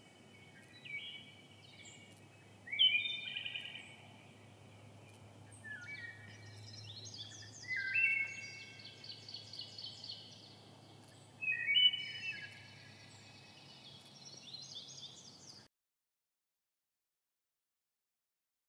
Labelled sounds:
Wood Thrush (Hylocichla mustelina)
- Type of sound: song